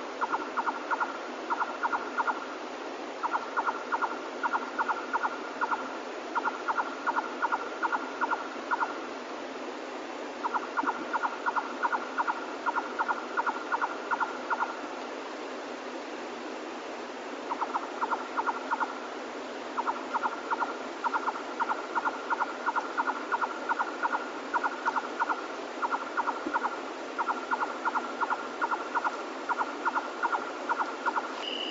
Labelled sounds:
Red-necked Nightjar (Caprimulgus ruficollis)
- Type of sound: song